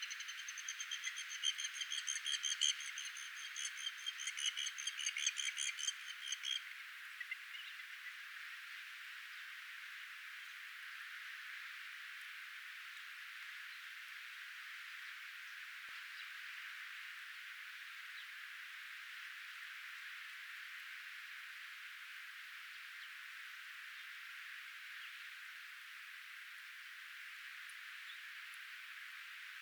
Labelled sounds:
Red-billed Tropicbird (Phaethon aethereus)
- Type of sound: flight call